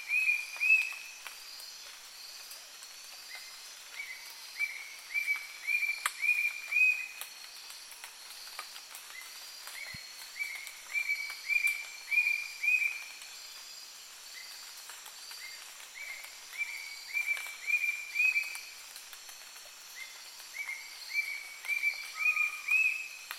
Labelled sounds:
Bright-rumped Attila (Attila spadiceus)
- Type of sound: song